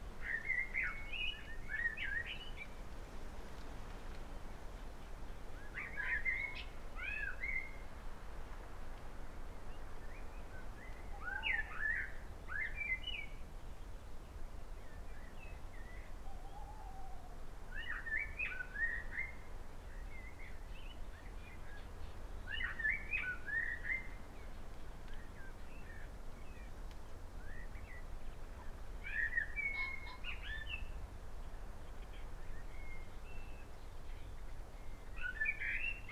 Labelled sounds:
Common Blackbird (Turdus merula)
- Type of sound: song